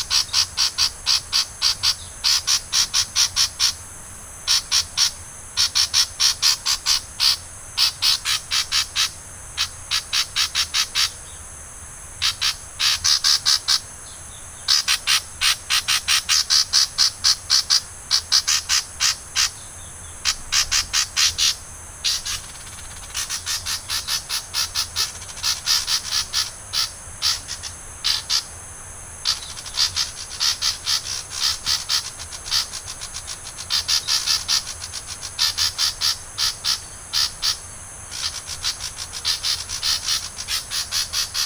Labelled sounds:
Bay Wren (Cantorchilus nigricapillus)